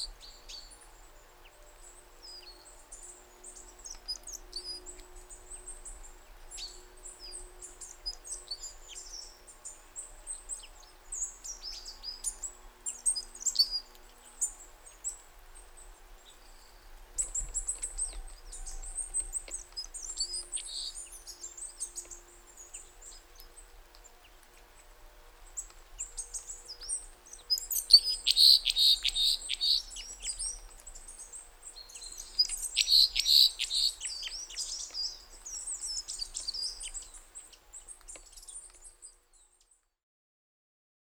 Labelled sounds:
Red Crossbill (Loxia curvirostra)
- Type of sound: song